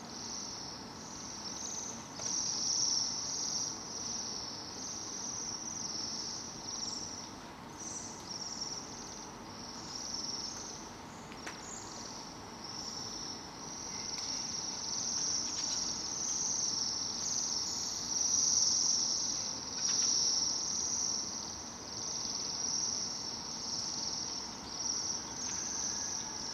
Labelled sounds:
Bohemian Waxwing (Bombycilla garrulus)